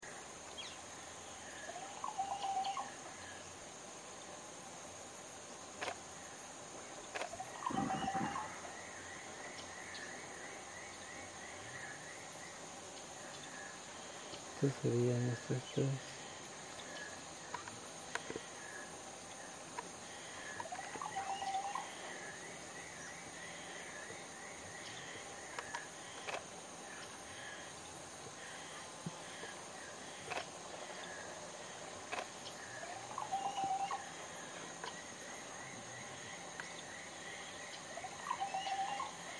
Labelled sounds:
Olive Oropendola (Psarocolius bifasciatus)
- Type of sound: song
- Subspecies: yuracares
- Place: El Triunfo, Pastaza, Pastaza, Ecuador
- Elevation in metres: 850
- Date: 2019-02-27 15:15